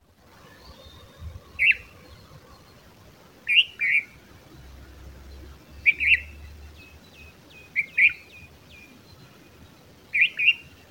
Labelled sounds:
Red-vented Bulbul (Pycnonotus cafer)
- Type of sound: call, song
- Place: Medavakkam Koot Road (near Chennai), Kanchipuram, Tamil Nadu, India
- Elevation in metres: 20
- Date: 2020-06-23 06:30
- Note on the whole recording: Bird calling during courtship